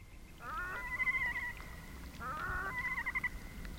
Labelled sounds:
Red-necked Grebe (Podiceps grisegena)
- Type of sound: song
- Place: Dog Gun lake, Blackfeet Res, Glacier County, Montana, United States
- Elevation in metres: 1600
- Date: 2016-04-10 17:24